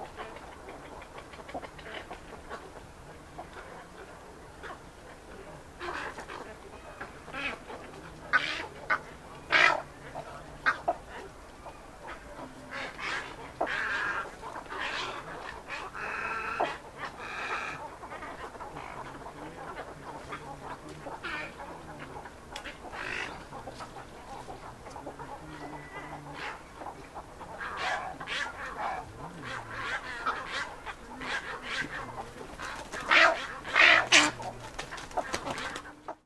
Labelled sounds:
Western Cattle Egret (Bubulcus ibis)
- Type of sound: call